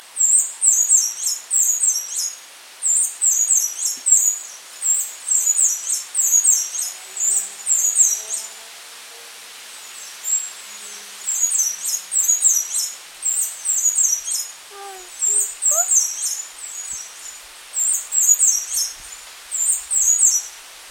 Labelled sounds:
Little Hermit (Phaethornis longuemareus)
- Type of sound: song
- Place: Sentier Vidal, Cayenne, French Guiana
- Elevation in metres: 30
- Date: 2019-03-23 16:30